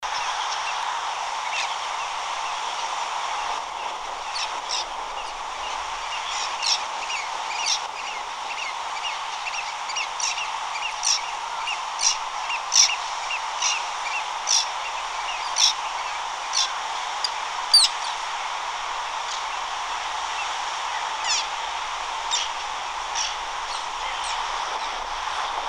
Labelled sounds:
White-fronted Tern (Sterna striata)
- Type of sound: call
- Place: Pancake Rocks, Paparoa National Park, New Zealand
- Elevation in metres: 60
- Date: 2000-12-13 14:00